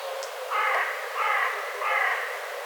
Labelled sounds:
Carrion Crow (Corvus corone)
- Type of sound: call
- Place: Baikal Ringing Station, Tankhoy, Irkutsk, Russian Federation
- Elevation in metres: 440
- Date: 2018-06-06 15:52